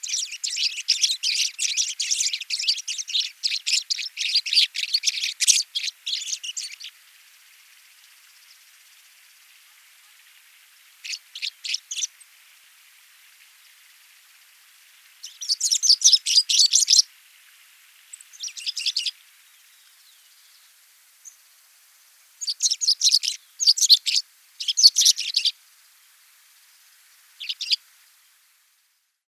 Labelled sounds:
Greater Yellow Finch (Sicalis auriventris)
- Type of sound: song